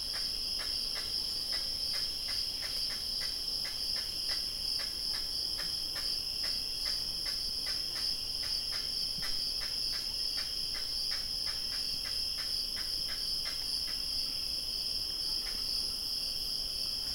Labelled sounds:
Mount Kupe Bushshrike (Chlorophoneus kupeensis)
- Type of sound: song